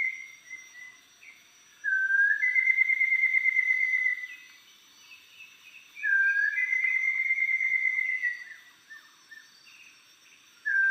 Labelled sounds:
Large Wren-Babbler (Turdinus macrodactylus)
- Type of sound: song